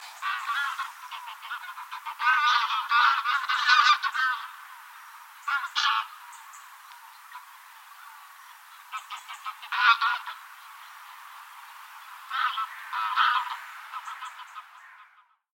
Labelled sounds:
Greylag Goose (Anser anser)
- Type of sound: flight call
- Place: Cudrefin, Broye-Vully, Vaud, Switzerland
- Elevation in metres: 420
- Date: 2016-01-03 07:50